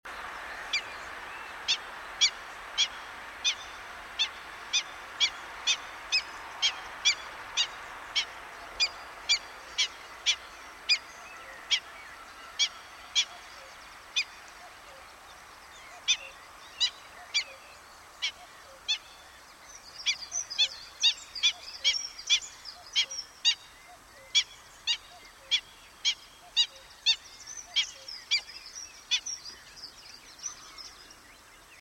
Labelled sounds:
Black-winged Stilt (Himantopus himantopus)
- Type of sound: call series
- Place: Wagbachniederung, Baden-Württemberg, Germany
- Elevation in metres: 105
- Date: 2008-05-19 13:08
- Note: 2 adult birds, a bit distant